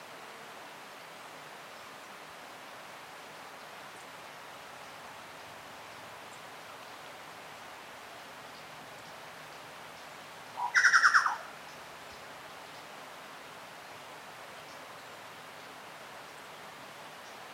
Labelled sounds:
Chucao Tapaculo (Scelorchilus rubecula)